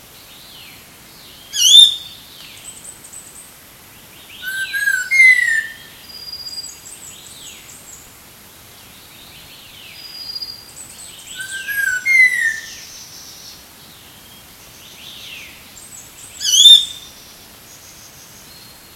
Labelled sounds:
Rusty Laughingthrush (Pterorhinus poecilorhynchus)
- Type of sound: song
- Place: 溪頭自然教育園區賞鳥步道, Nantou County, Taiwan
- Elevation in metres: 1200
- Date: 1983-03-31 10:00
- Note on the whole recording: One in dense undergrowth. Old broadleaf forest on steep slope